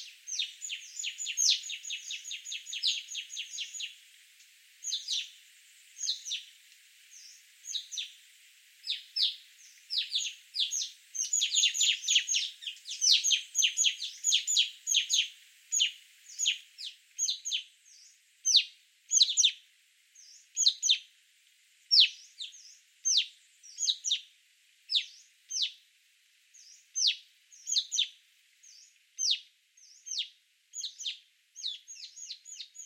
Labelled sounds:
Mountain Bulbul (Ixos mcclellandii)
- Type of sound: call